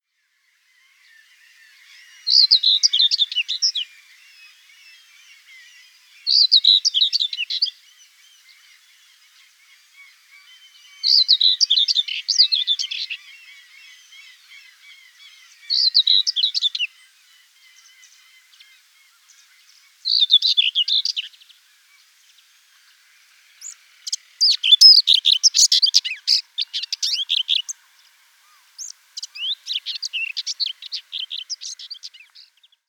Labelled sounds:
Common Whitethroat (Curruca communis)
- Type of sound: song
- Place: Frosta, Nord-Trøndelag, Norway
- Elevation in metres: 0
- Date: 2015-07-24 13:00